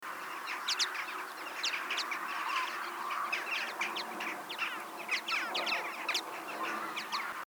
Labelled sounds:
Twite (Linaria flavirostris)
- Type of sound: flight call
- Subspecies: flavirostris
- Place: Warszawa (near Warsaw), Warszawa, Mazowieckie, Poland
- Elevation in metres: 80
- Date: 2013-11-02 14:49
- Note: One bird from the small flock 15 - 30 birds